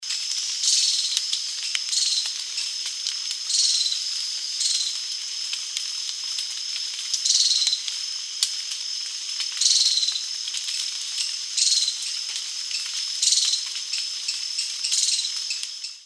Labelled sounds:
Ferruginous-backed Antbird (Myrmoderus ferrugineus)
- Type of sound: call
- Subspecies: elutus
- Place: Parque Nacional da Amazônia, Brazil
- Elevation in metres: 50
- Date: 2000-09-06 07:28
- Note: Terra firme forest. Calls by pair, walking on forest floor